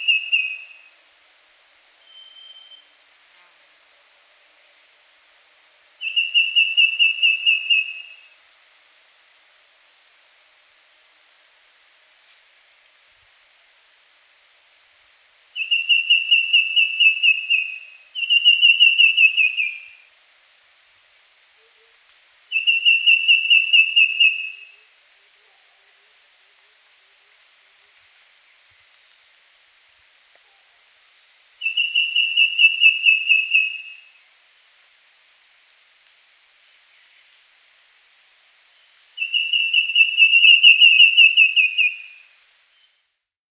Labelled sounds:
Allpahuayo Antbird (Percnostola arenarum)
- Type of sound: song